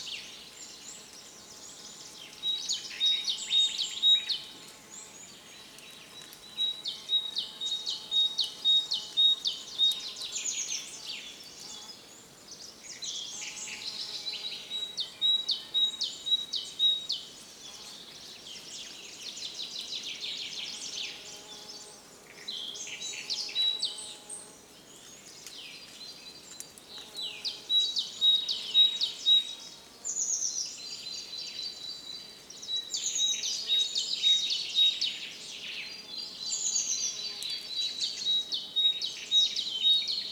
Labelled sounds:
Great Tit (Parus major)
- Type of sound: song